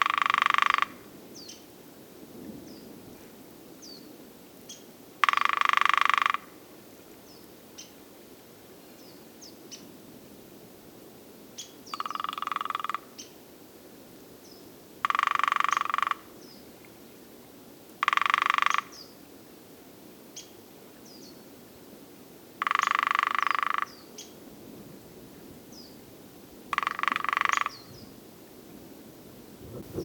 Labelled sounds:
Ladder-backed Woodpecker (Dryobates scalaris)